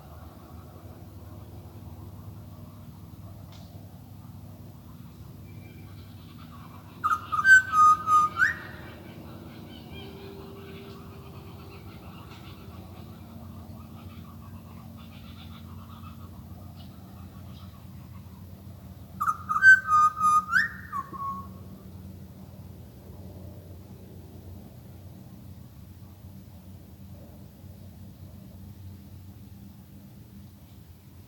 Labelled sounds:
Pied Butcherbird (Cracticus nigrogularis)
- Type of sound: dawn song